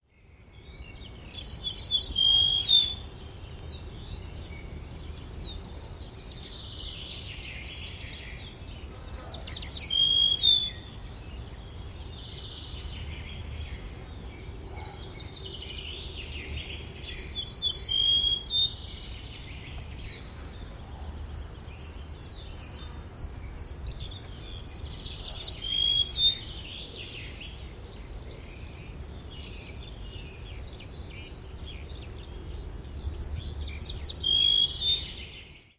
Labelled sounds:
Ortolan Bunting (Emberiza hortulana)
- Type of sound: song
- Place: Berlin, Berlin, Germany
- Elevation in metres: 70
- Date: 2013-05-01 00:00